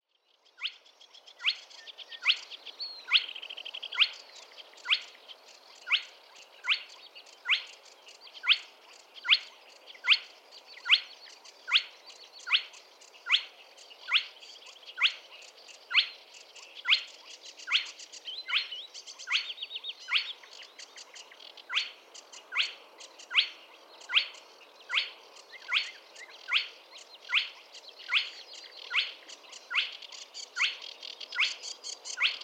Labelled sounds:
Spotted Crake (Porzana porzana)
- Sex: male
- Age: adult
- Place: Angarnsjöängen, Vallentuna Municipality, Stockholms län, Sweden
- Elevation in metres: 10
- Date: 2022-05-20 00:00
- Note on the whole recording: Male displaying on breeding grounds